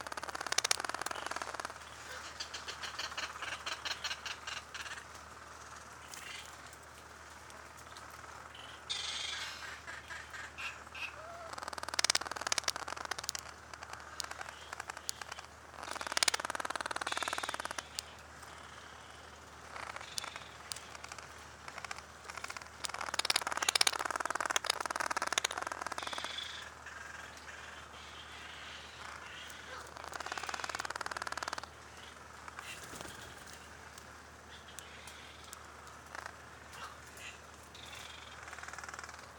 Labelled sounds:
Black Noddy (Anous minutus)
- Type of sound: call